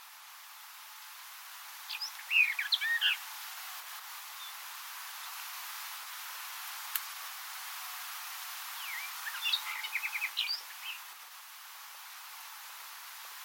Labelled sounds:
Arabian Warbler (Curruca leucomelaena)
- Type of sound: song
- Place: Hazeva, Israel
- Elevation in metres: -130
- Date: 2020-01-30 07:00